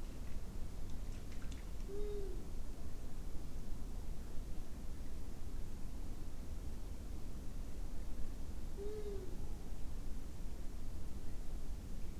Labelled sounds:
Long-eared Owl (Asio otus)